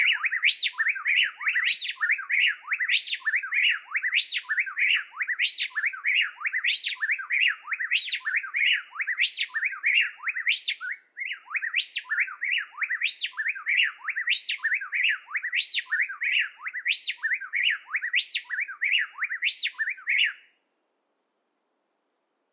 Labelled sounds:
Plain-tailed Wren (Pheugopedius euophrys)
- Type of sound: duet
- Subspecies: longipes
- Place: Zuña (Zuñac) (near Tambillo), Morona, Morona-Santiago, Ecuador
- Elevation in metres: 2800
- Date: 2016-10-31 07:00
- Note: playback of female's own voice (see prior recording)